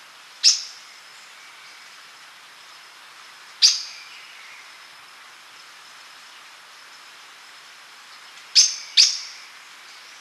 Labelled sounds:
Black-tailed Leaftosser (Sclerurus caudacutus)